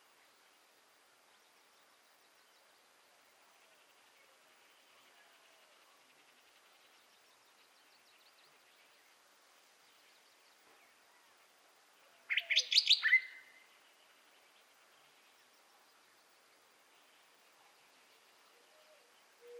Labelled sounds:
Curve-billed Thrasher (Toxostoma curvirostre)
- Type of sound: call